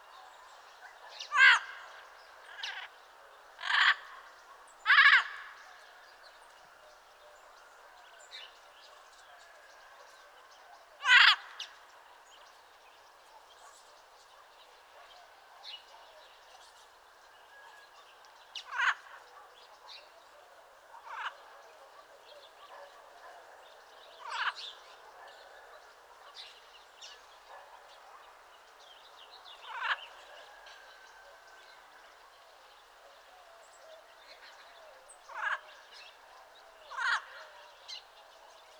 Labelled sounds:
Yellow-headed Amazon (Amazona oratrix)
- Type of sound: call